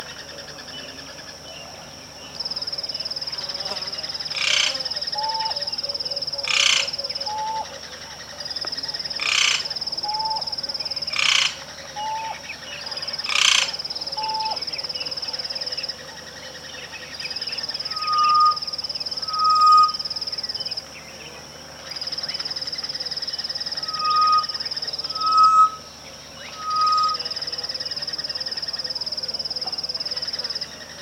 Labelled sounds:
Grey-headed Bushshrike (Malaconotus blanchoti)
- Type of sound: call, song
- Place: Taita-Taveta County, Kenya
- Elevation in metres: 950
- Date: 2018-12-10 10:00